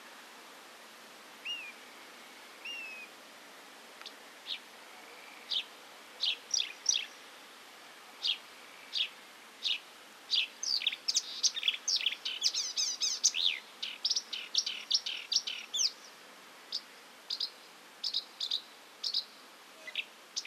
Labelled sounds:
Marsh Warbler (Acrocephalus palustris)
- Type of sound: song